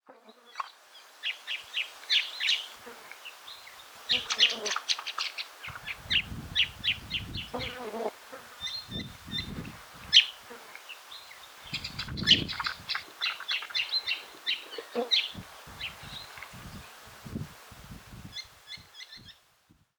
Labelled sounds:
White-browed Woodswallow (Artamus superciliosus)
- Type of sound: song
- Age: adult
- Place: Pengilly Scrub (Mudla Wirra Reserve) (near Wasleys), Light Regional Council, South Australia, Australia
- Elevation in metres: 90
- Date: 2021-11-13 14:05
- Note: Birds feeding at Alate emergence. Single Masked WoodSwallow also present. Normalise -3.0dB, High Pass Filter 1000Hz 12dB, Noise Reduction 250Hz 12dB